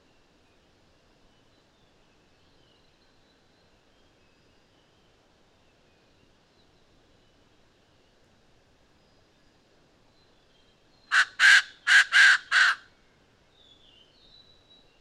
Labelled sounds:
Koklass Pheasant (Pucrasia macrolopha)
- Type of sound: song